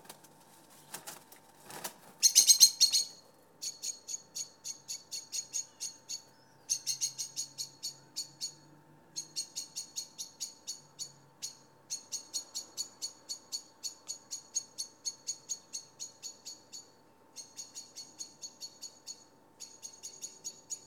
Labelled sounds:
Common Blackbird (Turdus merula)
- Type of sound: alarm call